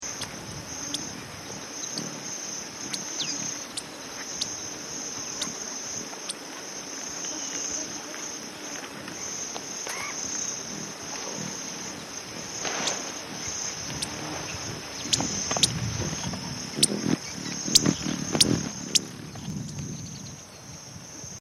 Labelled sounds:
White-tailed Goldenthroat (Polytmus guainumbi)
- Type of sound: Call
- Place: Boa Vista, Ro, Brazil
- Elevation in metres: 100
- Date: 2007-04-14 14:48